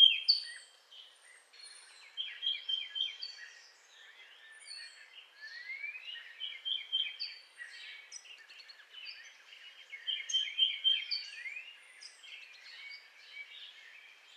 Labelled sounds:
Golden Vireo (Vireo hypochryseus)
- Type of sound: song